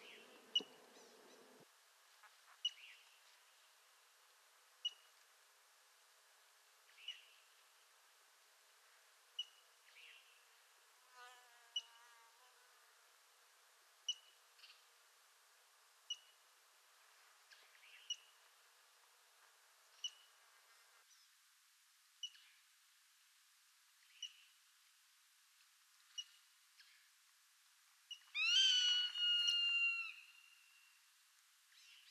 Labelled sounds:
Zone-tailed Hawk (Buteo albonotatus)
- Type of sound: call